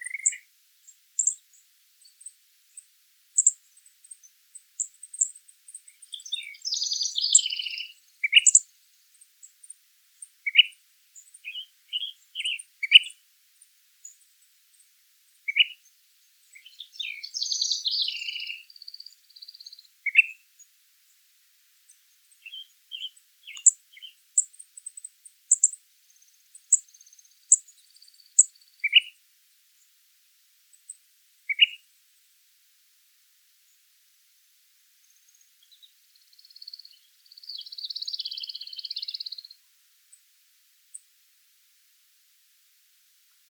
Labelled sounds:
Ash-throated Flycatcher (Myiarchus cinerascens)